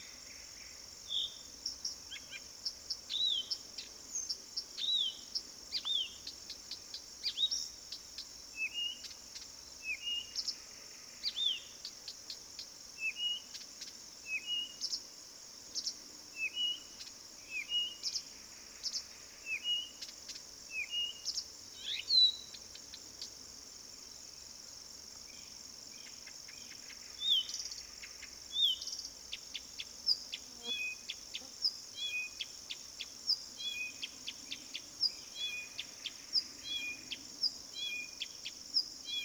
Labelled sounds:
Blyth's Reed Warbler (Acrocephalus dumetorum)
- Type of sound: song